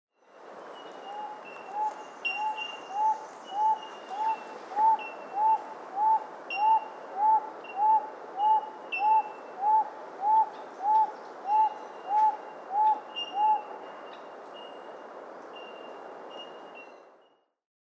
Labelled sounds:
Wonga Pigeon (Leucosarcia melanoleuca)
- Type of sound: song
- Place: Bournda NP, Bega Valley Shire Council, New South Wales, Australia
- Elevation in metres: 20
- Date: 2020-12-31 15:00